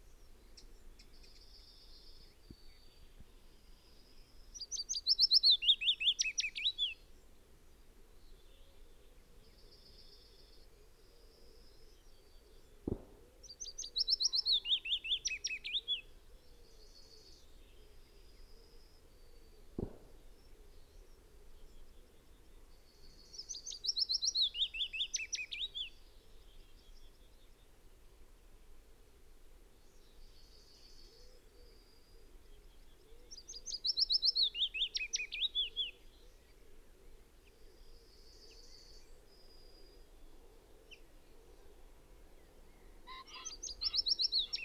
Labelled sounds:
Willow Warbler (Phylloscopus trochilus)
- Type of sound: song